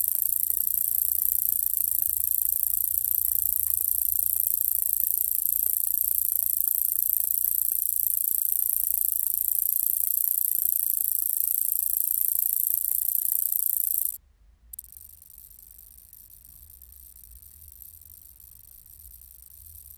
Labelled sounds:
Heath Bushcricket (Gampsocleis glabra)
- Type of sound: calling song